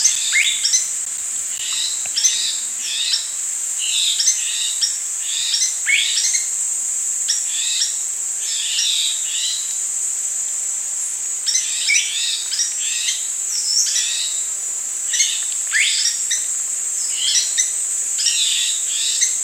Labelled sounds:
White-bellied Tody-Tyrant (Hemitriccus griseipectus)
- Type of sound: call